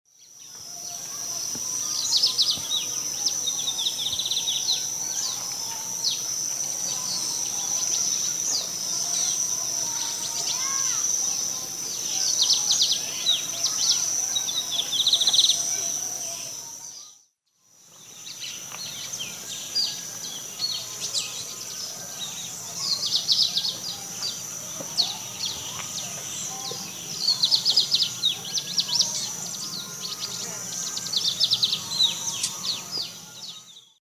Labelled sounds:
Lined Seedeater (Sporophila lineola)
- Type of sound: call, song, calls
- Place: Loreto: Iquitos, Peru
- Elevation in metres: 106